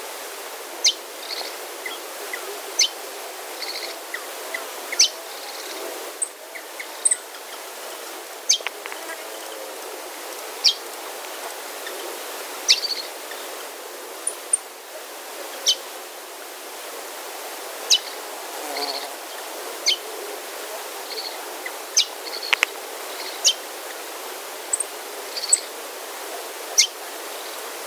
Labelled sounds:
White-throated Seedeater (Sporophila albogularis)
- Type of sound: call
- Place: Piranhas, Alagoas, Brazil
- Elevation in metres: 90
- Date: 2014-06-26 08:49
- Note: Calls of ad. male